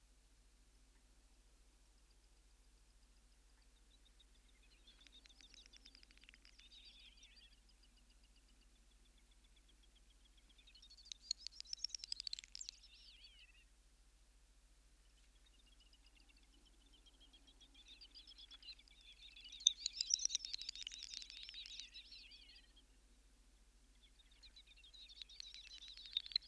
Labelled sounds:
Great Snipe (Gallinago media)